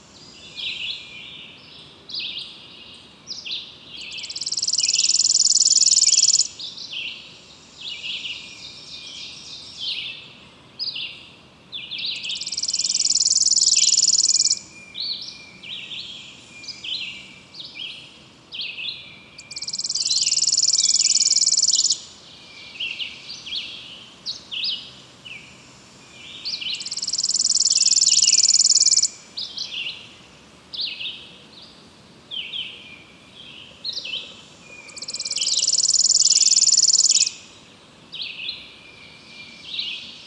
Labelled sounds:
Worm-eating Warbler (Helmitheros vermivorum)
- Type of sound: song